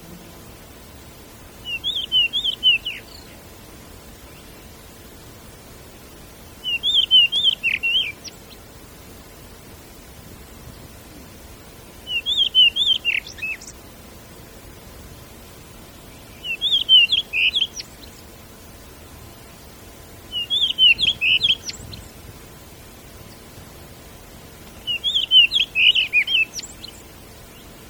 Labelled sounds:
Chiguanco Thrush (Turdus chiguanco)
- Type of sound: song